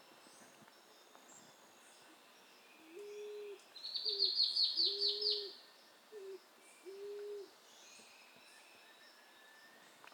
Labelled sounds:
Scaled Pigeon (Patagioenas speciosa)
- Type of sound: song